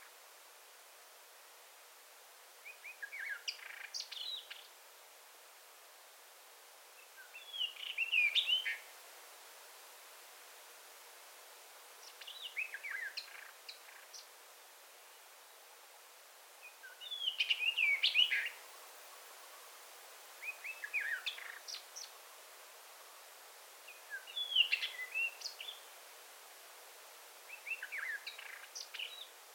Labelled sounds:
Little Rock Thrush (Monticola rufocinereus)
- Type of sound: song